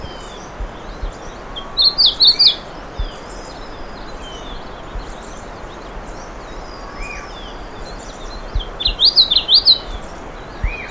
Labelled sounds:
Whistler's Warbler (Phylloscopus whistleri)
- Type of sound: song
- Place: Pelela pass, Bhutan
- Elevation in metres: 2000
- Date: 2015-06-06 10:00